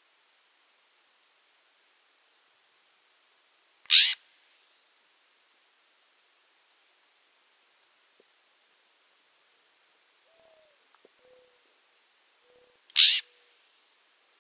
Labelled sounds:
California Scrub Jay (Aphelocoma californica)
- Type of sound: call